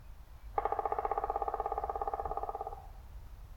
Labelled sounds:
Black Woodpecker (Dryocopus martius)
- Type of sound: drumming
- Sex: male
- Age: adult
- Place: Kreisfreie Stadt Coburg (near Coburg), Oberfranken, Bayern, Germany
- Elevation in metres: 360
- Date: 2022-02-18 15:30